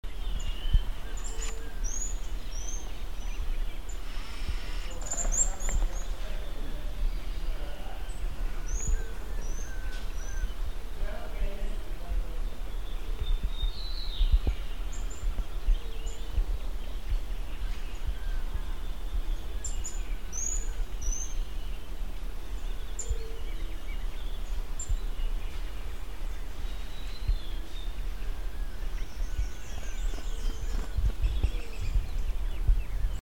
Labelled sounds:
Ecuadorian Piculet (Picumnus sclateri)
- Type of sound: song?
- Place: Quebrada Shambo, Zona Reservada Laquipampa, Ferrenafe, Lambayeque, Peru
- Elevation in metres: 1400
- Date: 2006-02-18 9:47
- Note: recorder noise near start, same bird as 5175, I just realised this is also the piculet,. this recording precedes 5175